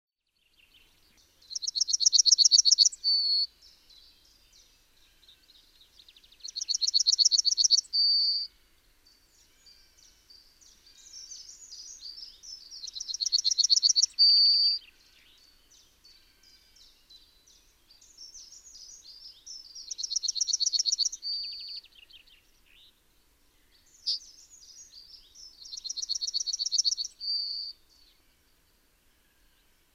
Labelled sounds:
Yellowhammer (Emberiza citrinella)
- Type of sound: song
- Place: Hoegaarden, Vlaams-Brabant, Vlaanderen, Belgium
- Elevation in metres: 100
- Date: 2021-04-09 09:00